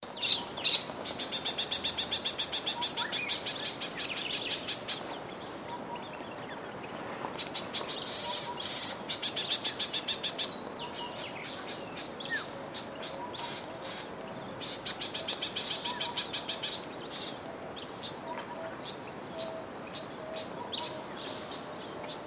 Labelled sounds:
Yellow-breasted Apalis (Apalis flavida)
- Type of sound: alarm call
- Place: Port Alfred, Western District, Eastern Cape, South Africa
- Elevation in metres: 180
- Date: 2017-06-03 11:00
- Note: Birds calling from bushes in a well wooded valley in early winter